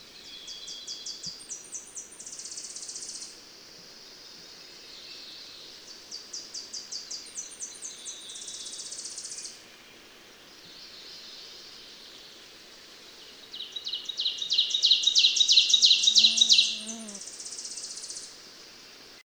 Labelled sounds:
Ovenbird (Seiurus aurocapilla)
- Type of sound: song